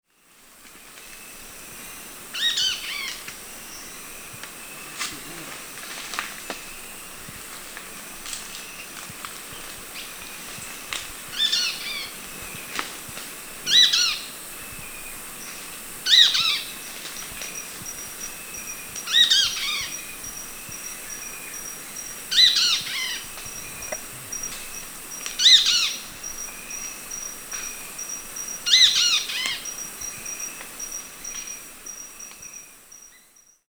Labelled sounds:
Alagoas Antwren (Myrmotherula snowi)
- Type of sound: chamado
- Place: ESEC de Murici, Murici-AL, Alagoas, Brazil
- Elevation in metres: 580
- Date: 2017-06-14 09:05
- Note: remarks:Macho adulto; habitat:Mata Atlântica; recorder:Sony PCM-M10; microphone:Sennheiser ME-066; volume setting:7.; weather:Ensolarado